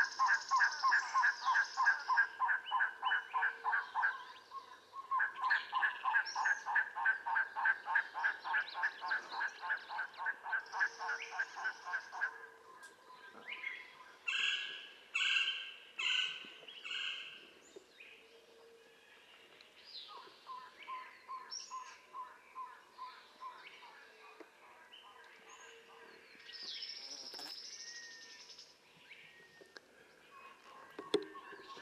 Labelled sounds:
Elegant Trogon (Trogon elegans)
- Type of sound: song